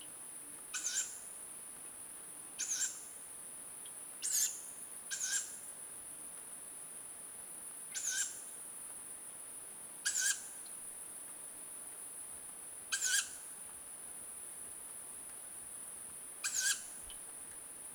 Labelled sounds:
Tawny Owl (Strix aluco)
- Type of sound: begging call